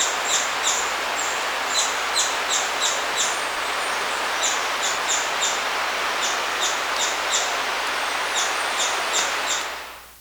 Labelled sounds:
Streak-capped Treehunter (Thripadectes virgaticeps)
- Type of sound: call